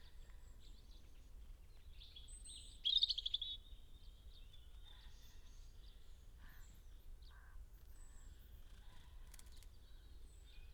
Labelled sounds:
European Robin (Erithacus rubecula)
- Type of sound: song